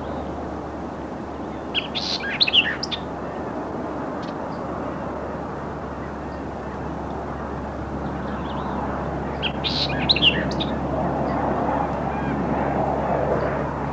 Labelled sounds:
White-eyed Vireo (Vireo griseus)
- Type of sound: song